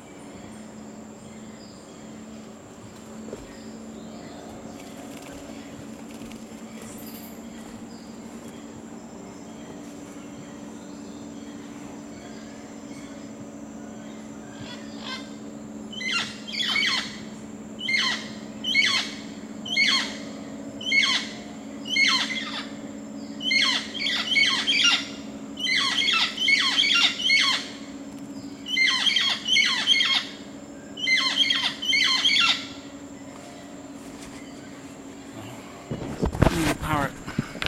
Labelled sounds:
Southern Mealy Amazon (Amazona farinosa)
- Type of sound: song